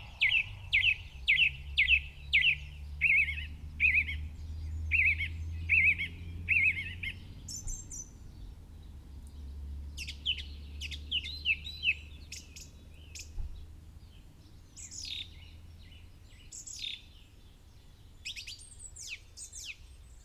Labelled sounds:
Song Thrush (Turdus philomelos)
- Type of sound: song